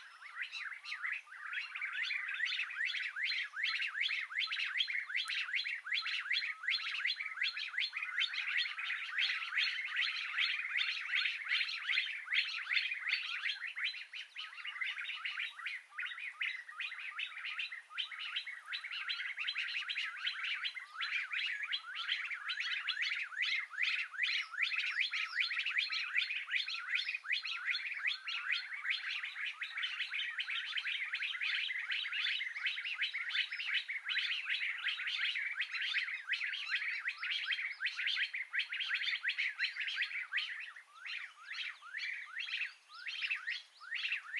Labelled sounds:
Stone Partridge (Ptilopachus petrosus)
- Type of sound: song